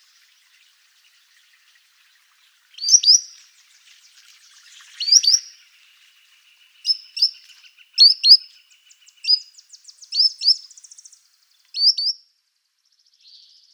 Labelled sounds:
Solitary Sandpiper (Tringa solitaria)
- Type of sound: call